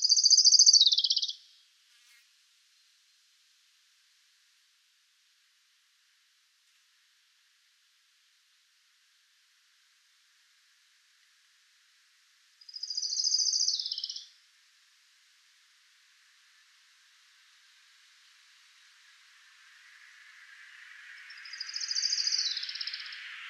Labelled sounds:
Orange-crowned Warbler (Leiothlypis celata)
- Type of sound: song